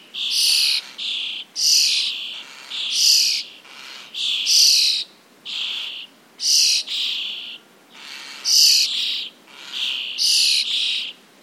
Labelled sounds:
Spotless Starling (Sturnus unicolor)
- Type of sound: begging call